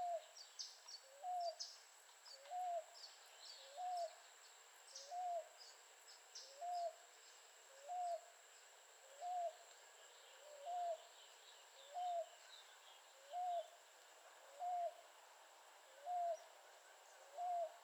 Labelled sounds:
Common Ground Dove (Columbina passerina)
- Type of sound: song